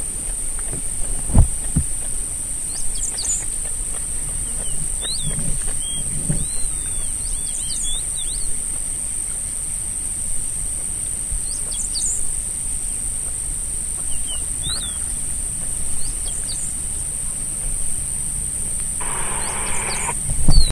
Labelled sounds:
Ibera Seedeater (Sporophila digiacomoi)
- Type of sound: song